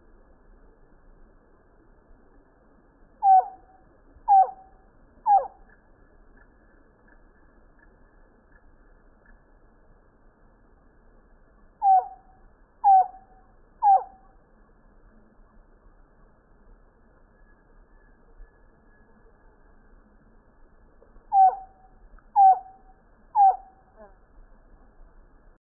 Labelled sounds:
Amazonian Antpitta (Hylopezus berlepschi)
- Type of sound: song